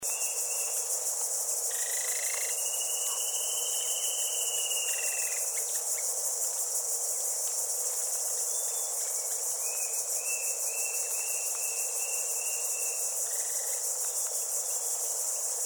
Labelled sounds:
Yellow Tyrannulet (Capsiempis flaveola)
- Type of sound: call
- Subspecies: flaveola
- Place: Highway 101 SW de Cataratas de Iguazu, PN Iguazu, Missiones, Argentina
- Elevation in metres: 220
- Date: 2011-02-18 11:00
- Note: Trills from an unseen pair in bamboo growth. Natural